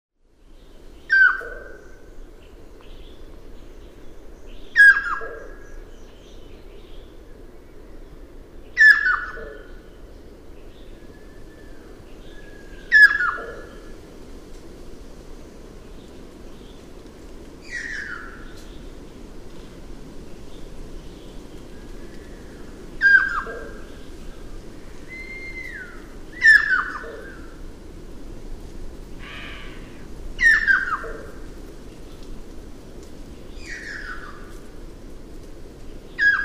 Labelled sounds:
Giant Coua (Coua gigas)
- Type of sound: song
- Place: Zombitse-Vohibasia National Park, Toliara, Madagascar
- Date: 2012-10-19 09:00